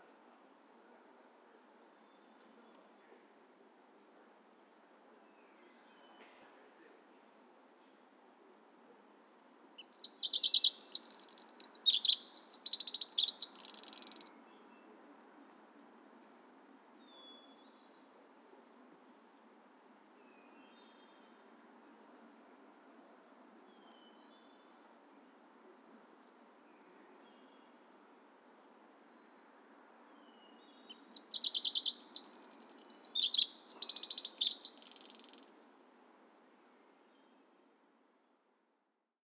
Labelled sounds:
Pacific Wren (Troglodytes pacificus)
- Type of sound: song